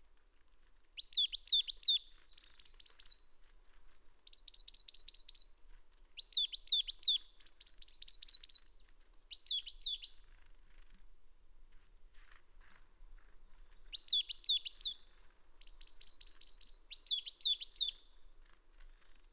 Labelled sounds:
Coal Tit (Periparus ater)
- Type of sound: song